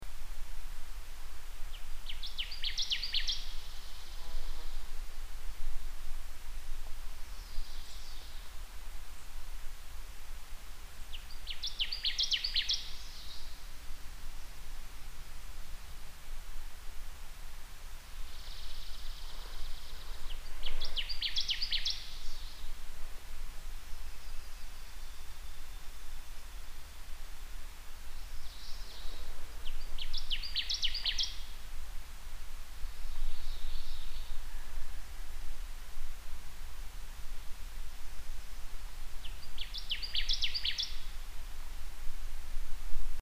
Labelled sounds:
Connecticut Warbler (Oporornis agilis)
- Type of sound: song
- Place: Sax-Zim Bog, St. Louis Co., Minnesota, United States
- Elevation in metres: 400
- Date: 2021-06-19 08:24